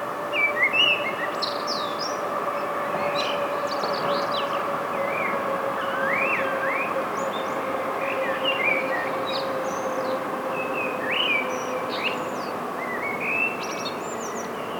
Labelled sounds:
Common Blackbird (Turdus merula)
- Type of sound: song